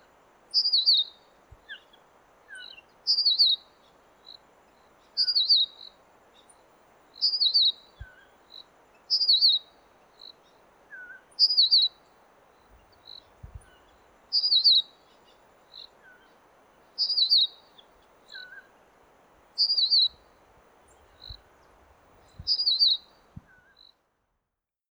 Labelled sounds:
Grey-crowned Yellowthroat (Geothlypis poliocephala)
- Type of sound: call